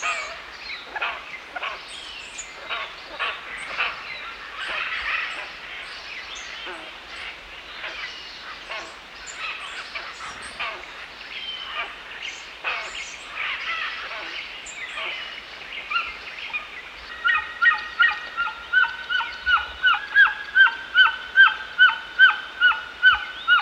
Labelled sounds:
White-winged Guan (Penelope albipennis)
- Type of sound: call
- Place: Quebrada Limon, Lambayeque, Peru
- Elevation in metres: 400
- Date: 2006-08-06
- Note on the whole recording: score for long series half way the cut